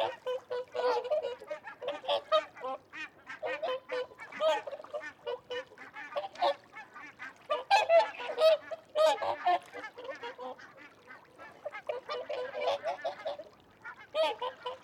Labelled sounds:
Whooper Swan (Cygnus cygnus)
- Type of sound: call